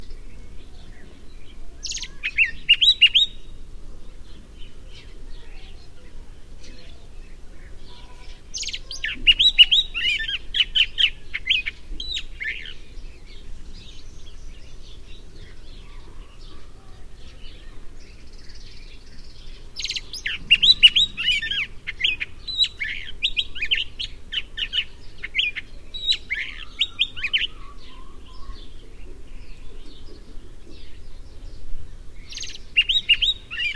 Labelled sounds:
Curve-billed Thrasher (Toxostoma curvirostre)
- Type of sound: song
- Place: Oaxaca, San Augustin Etla, terreno de Golf, Mexico
- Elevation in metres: 1700
- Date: 2014-03-02 13:30